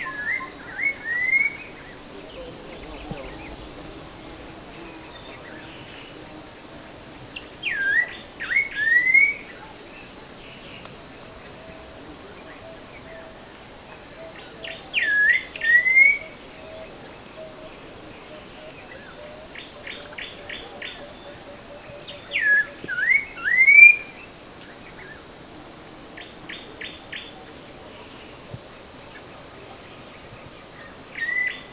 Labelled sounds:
Tanzanian Illadopsis (Illadopsis distans)
- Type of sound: song